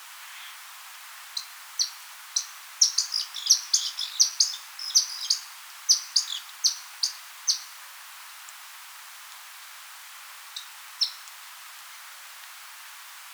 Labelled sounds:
Pied Kingfisher (Ceryle rudis)
- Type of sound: song
- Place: Coagri, Quinhámel, Biombo, Guinea-Bissau
- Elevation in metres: 10
- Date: 2019-03-11 15:00
- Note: Captured in a recording